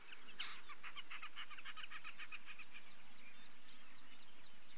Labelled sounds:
Common Snipe (Gallinago gallinago)
- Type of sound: call
- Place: Lawki Swamp, Biebrza NP, Gm. Trzcianne, moniecki, podlaskie, Poland
- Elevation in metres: 100
- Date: 2020-06-16 6:45
- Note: swamp, automatic record, unusual call